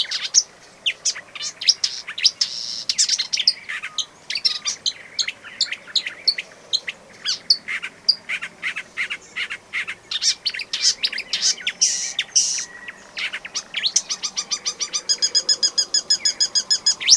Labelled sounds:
Marsh Warbler (Acrocephalus palustris)
- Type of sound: song